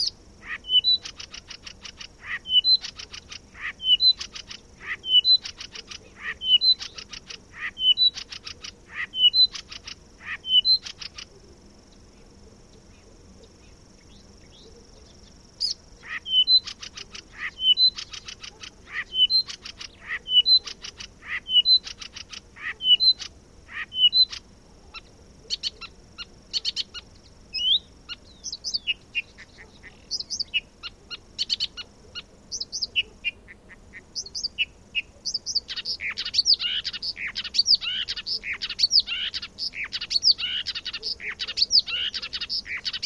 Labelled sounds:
Blyth's Reed Warbler (Acrocephalus dumetorum)
- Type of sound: song